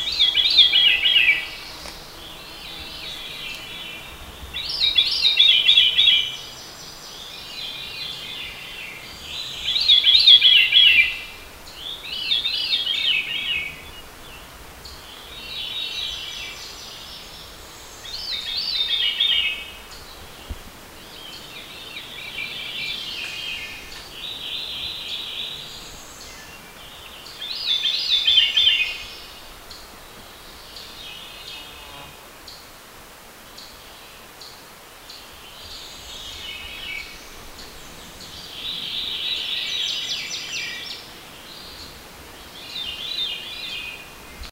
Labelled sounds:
Veery (Catharus fuscescens)
- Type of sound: song